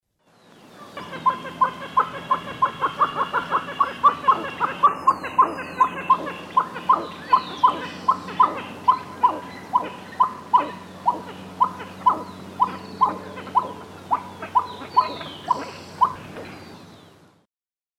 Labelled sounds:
Pied-billed Grebe (Podilymbus podiceps)
- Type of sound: call, aggression calls
- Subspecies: antarcticus
- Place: Chimborazo: Laguna de Colta, Ecuador
- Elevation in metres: 3300